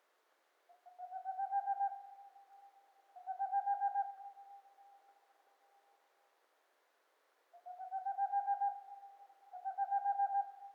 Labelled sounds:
Boreal Owl (Aegolius funereus)
- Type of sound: song
- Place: Stolowe Mts. National Park, Kłodzko County, Lower Silesian Voivodeship, Poland
- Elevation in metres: 700
- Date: 2020-04-02 19:15